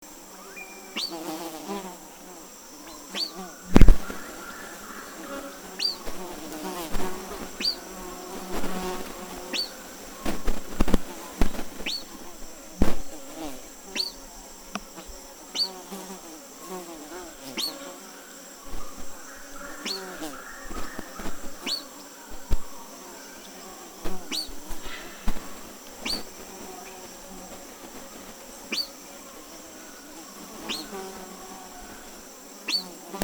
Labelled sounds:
Razor-billed Curassow (Mitu tuberosum)
- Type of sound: call
- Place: Cujubim, Rondônia, Brazil
- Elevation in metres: 110
- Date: 2014-11-04 06:30
- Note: FCF1209 - Fonoteca Casa da Floresta